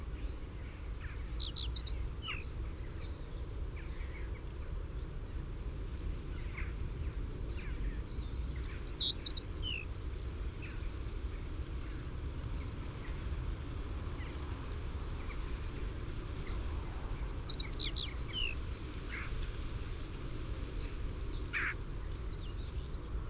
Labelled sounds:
Common Reed Bunting (Emberiza schoeniclus)
- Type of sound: song
- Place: Houghton Regis, Central Bedfordshire, England, United Kingdom
- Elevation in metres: 120
- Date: 2005-06-19 05:42